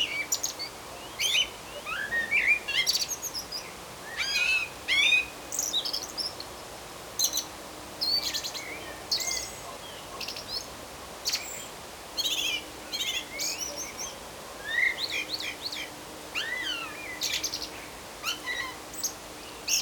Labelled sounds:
Common Blackbird (Turdus merula)
- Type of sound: subsong